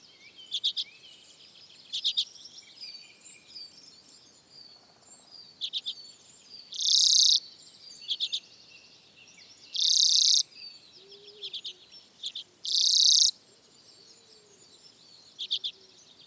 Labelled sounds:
Lesser Redpoll (Acanthis cabaret)
- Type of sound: song